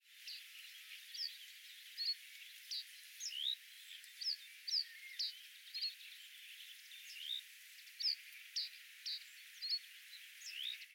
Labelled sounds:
Common Reed Bunting (Emberiza schoeniclus)
- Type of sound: song
- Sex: male
- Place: Plomodiern, Finistère, Bretagne, France
- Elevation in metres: 0
- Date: 2016-05-25 14:00
- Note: Habitat: reed bed